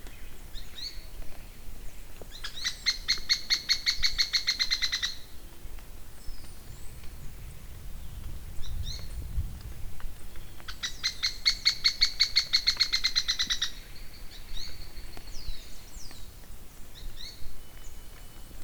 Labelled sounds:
Buff-browed Foliage-gleaner (Syndactyla rufosuperciliata)
- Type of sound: song
- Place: Apa-Apa, La Paz, BO, Bolivia
- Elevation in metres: 2400
- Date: 2005-12-05 06:22
- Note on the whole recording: track T541. Habitat: Cloudforest. Weather: Drizzling. Perch height: 1m. Distance to observer: 3m. Id-ed by: Voice+Sight. Sex of main vocalizer: ?. Number vocalizing: 1